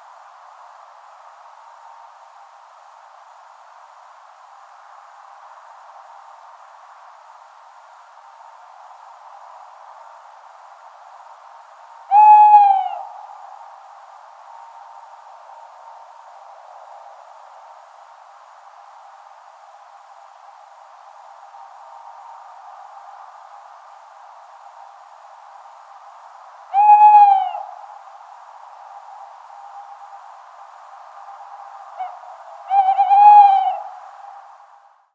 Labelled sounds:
Tawny Owl (Strix aluco)
- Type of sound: song